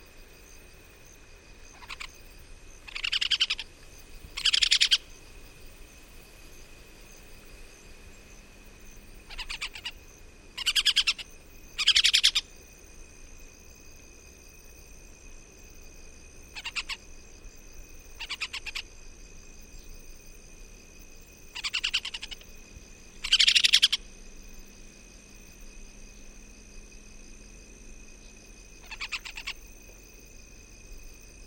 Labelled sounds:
Moluccan Masked Owl (Tyto sororcula)
- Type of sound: call
- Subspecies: sororcula
- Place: Tanimbar, nr Kormomolin, Yamdena Island, Maluku, Indonesia
- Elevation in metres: 90
- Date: 2017-08-11 03:30